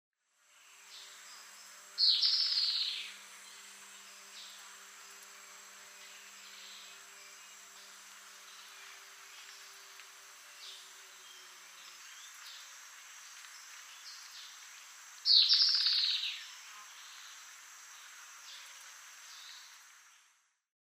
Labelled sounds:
Yellow-crowned Elaenia (Myiopagis flavivertex)
- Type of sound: call
- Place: Matraca trail, Inirida, Guainia, Colombia
- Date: 2021-11-20 16:30